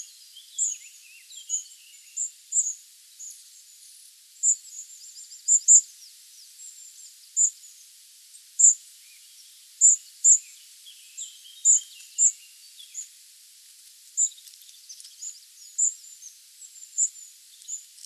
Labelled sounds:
Eurasian Wren (Troglodytes troglodytes)
- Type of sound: begging call